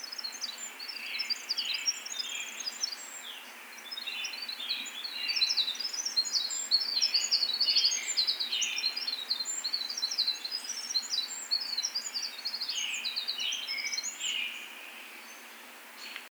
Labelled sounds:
Winter Wren (Troglodytes hiemalis)
- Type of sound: song